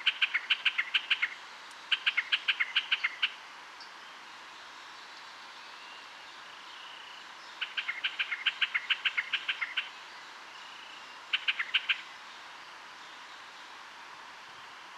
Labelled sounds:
Stripe-faced Greenbul (Arizelocichla striifacies)
- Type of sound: song